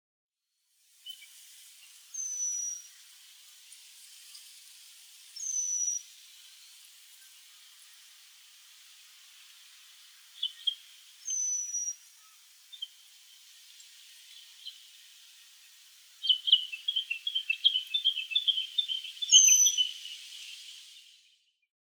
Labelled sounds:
Blue Whistling Thrush (Myophonus caeruleus)
- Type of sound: call
- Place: Heilongtan Park, Lijiang, Yunnan, China
- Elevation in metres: 2400
- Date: 2021-07-12 12:00